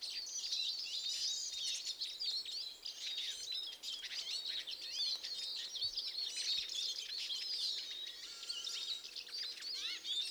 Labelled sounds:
Eurasian Siskin (Spinus spinus)